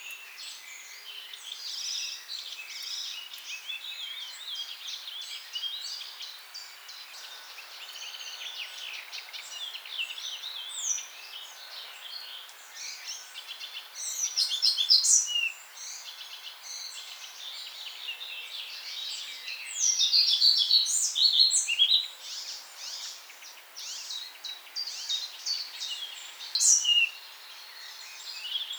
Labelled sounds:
European Pied Flycatcher (Ficedula hypoleuca)
- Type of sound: song